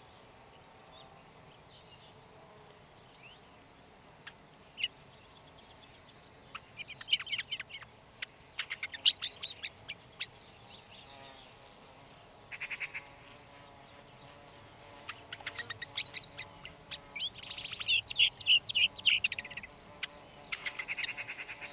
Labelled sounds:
Red-backed Shrike (Lanius collurio)